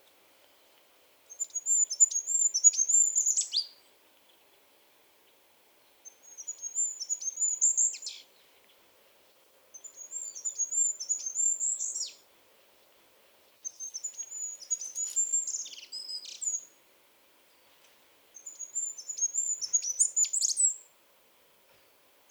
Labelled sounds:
Goldcrest (Regulus regulus)
- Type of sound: song